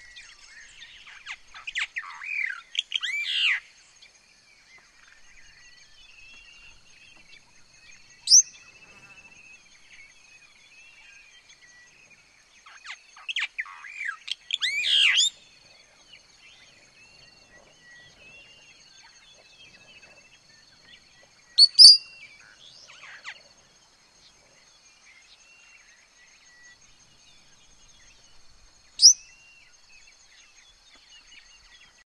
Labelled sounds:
Meyer's Parrot (Poicephalus meyeri)
- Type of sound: call